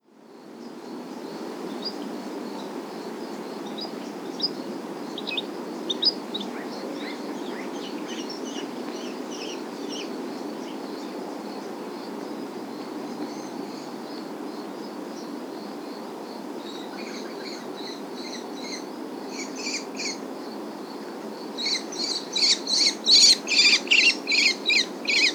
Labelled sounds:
American Kestrel (Falco sparverius)
- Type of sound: begging call, hatchling or nestling
- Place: Atascadero, de Anza Trail, San Luis Obispo County, California, United States
- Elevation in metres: 260
- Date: 2020-06-01 18:15